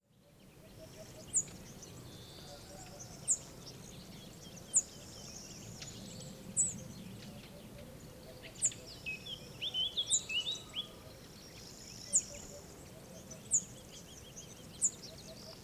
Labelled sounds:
Cirl Bunting (Emberiza cirlus)
- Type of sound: alarm call
- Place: Tierra de Alba (near Olmillos de Castro), Zamora, Castile and León, Spain
- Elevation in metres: 750
- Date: 2023-03-22 7:31